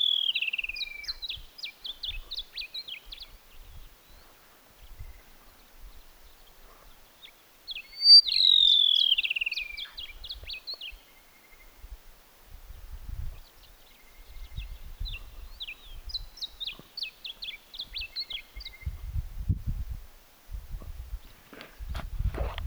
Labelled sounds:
African Rock Pipit (Anthus crenatus)
- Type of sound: song